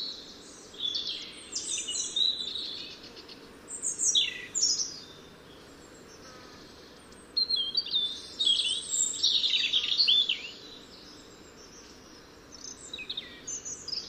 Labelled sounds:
European Robin (Erithacus rubecula)
- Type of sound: song